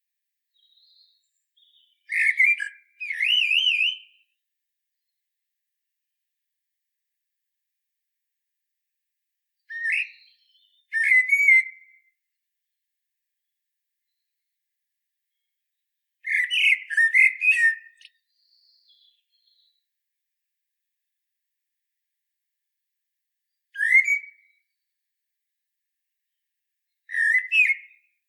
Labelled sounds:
Common Blackbird (Turdus merula)
- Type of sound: song